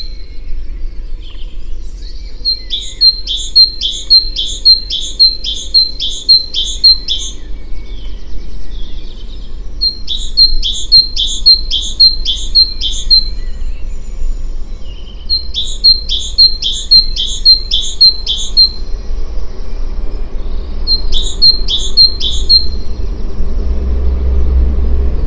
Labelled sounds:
Great Tit (Parus major)
- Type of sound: dawn song